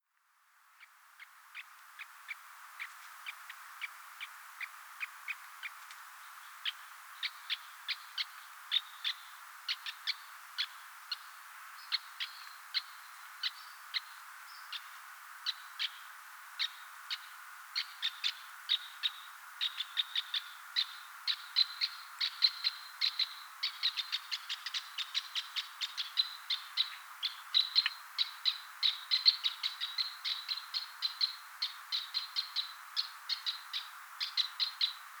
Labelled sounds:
Crag Chilia (Ochetorhynchus melanurus)
- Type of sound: call
- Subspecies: melanurus
- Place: Camino Embalse El Yeso #2, Chile
- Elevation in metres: 1600
- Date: 2015-02-22 10:30